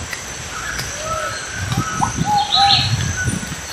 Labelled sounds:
Ruddy Pigeon (Patagioenas subvinacea)
- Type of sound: song
- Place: Presidente Figueiredo, Amazonas, Brazil
- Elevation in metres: 70
- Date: 2019-08-01 9:53